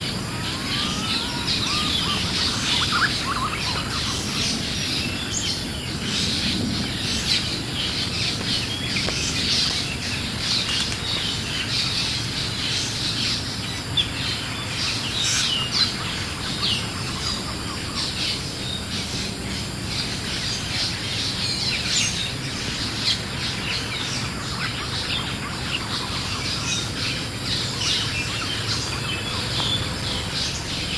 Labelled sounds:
Pink-necked Green Pigeon (Treron vernans)
- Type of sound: call, song
- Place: Central Catchment Nature Reserve, Singapore
- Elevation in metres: 60
- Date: 2013-08-12 09:30
- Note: Several birds feeding in a fruiting tree with a bunch of Asian Glossy Starlings